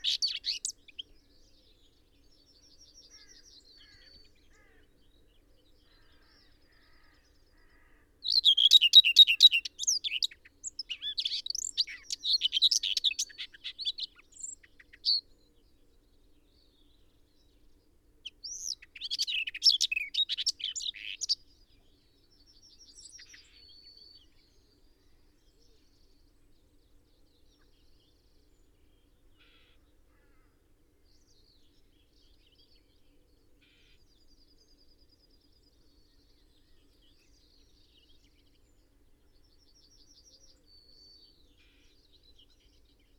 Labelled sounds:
Common Whitethroat (Curruca communis)